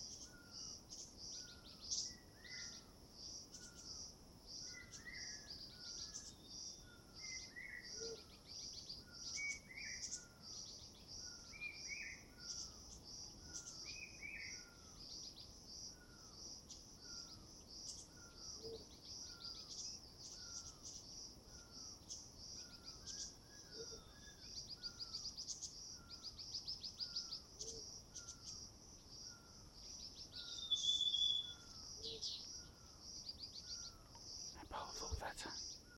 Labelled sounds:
Nepal Fulvetta (Alcippe nipalensis)